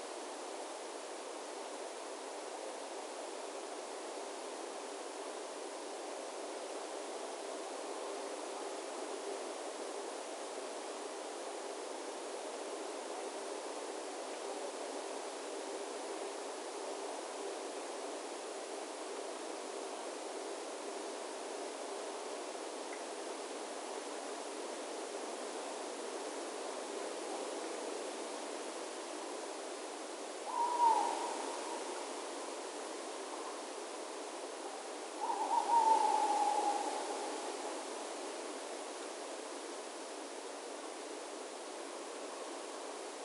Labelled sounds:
Tawny Owl (Strix aluco)
- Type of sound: call